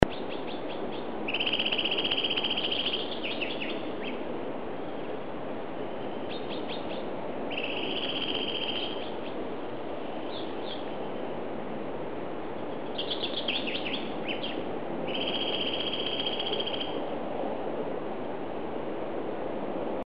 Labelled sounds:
Eurasian Nuthatch (Sitta europaea)
- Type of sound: song
- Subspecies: rossica
- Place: Abashevo, Russian Federation
- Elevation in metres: 160
- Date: 2007-03-30